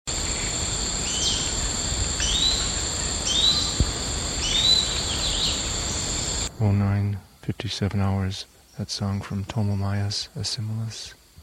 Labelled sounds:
Zimmer's Flatbill (Tolmomyias assimilis)
- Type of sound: song
- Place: Heath River Wildlife Center, Rio Heath, La Paz, Bolivia
- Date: 2005-04-22 9:57